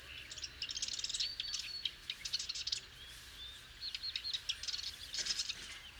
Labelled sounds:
Marsh Wren (Cistothorus palustris)
- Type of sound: song
- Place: Iztapalapa (near Ciudad de México), Ciudad de México, Mexico
- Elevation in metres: 2200
- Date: 2021-03-23 09:00